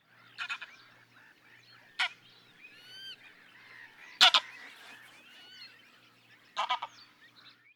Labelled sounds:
Greylag Goose (Anser anser)
- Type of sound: flight call
- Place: Maldon District (near Tolleshunt D'Arcy), Essex, England, United Kingdom
- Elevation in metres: 10
- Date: 2014-06-23 03:00